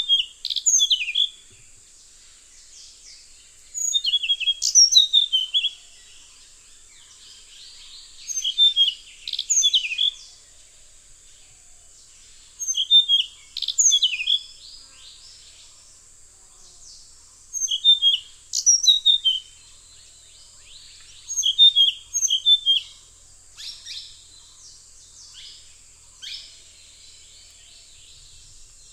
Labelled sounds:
Blue-throated Blue Flycatcher (Cyornis rubeculoides)
- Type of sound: song